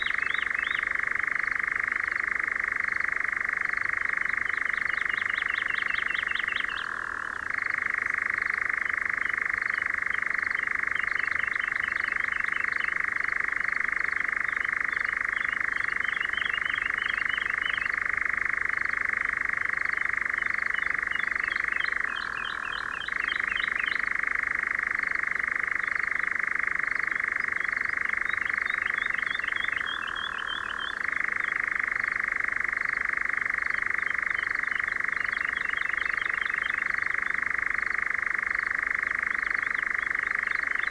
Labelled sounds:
European Nightjar (Caprimulgus europaeus)
- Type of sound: song